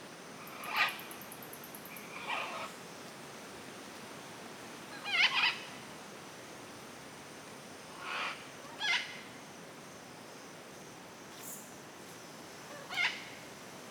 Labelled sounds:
Red-and-green Macaw (Ara chloropterus)
- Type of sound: alarm call, call
- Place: Fitzcarrald, Manú Province, Madre de Dios, Peru
- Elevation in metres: 320
- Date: 2017-10-27 16:30